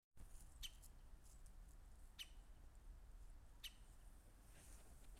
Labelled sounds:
Syrian Woodpecker (Dendrocopos syriacus)
- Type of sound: call
- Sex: male
- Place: Obere Stadt, Frankfurt/Oder, Brandenburg, Germany
- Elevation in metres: 50
- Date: 2022-11-30 12:30